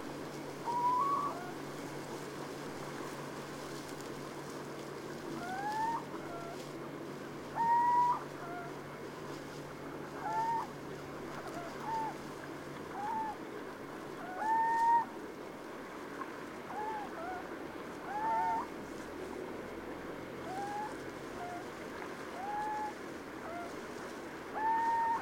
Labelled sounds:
Little Owl (Athene noctua)